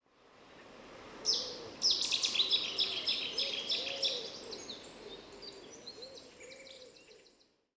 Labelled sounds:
Cetti's Warbler (Cettia cetti)
- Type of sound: song
- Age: adult
- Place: Arrondissement de Toulouse (near Cornebarrieu), Haute-Garonne, Occitanie, France
- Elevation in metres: 150
- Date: 2023-05-01 08:10
- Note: In the wind - One song